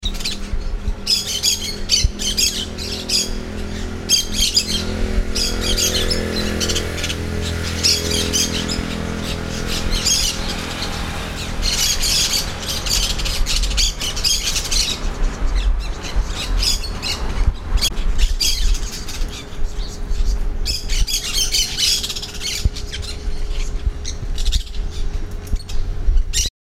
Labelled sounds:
Yellow-chevroned Parakeet (Brotogeris chiriri)
- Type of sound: song
- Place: Iporá, State of Goiás, Brazil
- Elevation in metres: 600
- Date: 2019-10-25 10:06